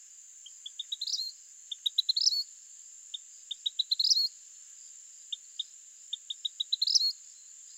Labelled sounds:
Vermilion Flycatcher (Pyrocephalus obscurus)
- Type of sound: song
- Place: Puerto Ceiba, Paraíso, Tabasco, Mexico
- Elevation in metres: 0
- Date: 2023-06-17 06:21